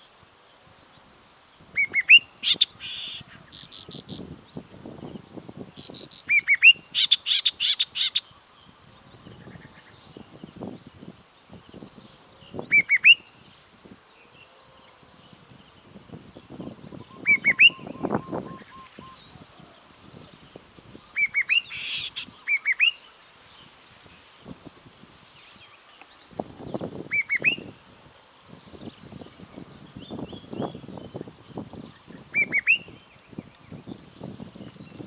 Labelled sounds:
Chestnut-capped Babbler (Timalia pileata)
- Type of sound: call
- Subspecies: dictator
- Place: Tambon Bang Kacha, Amphoe Mueang Chanthaburi, Chang Wat Chanthaburi, Thailand
- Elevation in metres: 0
- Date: 2019-08-18 10:20